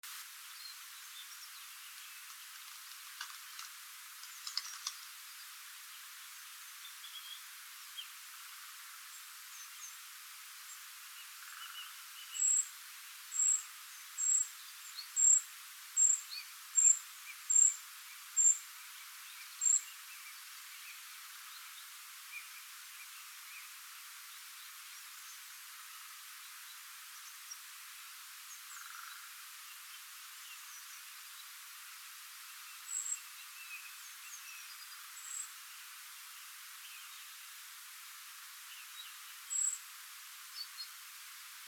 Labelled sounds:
Eurasian Treecreeper (Certhia familiaris)
- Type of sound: call
- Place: Siebentischwald, Augsburg, Bavarian Swabia, Bavaria -rewe.tassi 1, Germany
- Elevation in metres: 500
- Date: 2017-03-12 07:30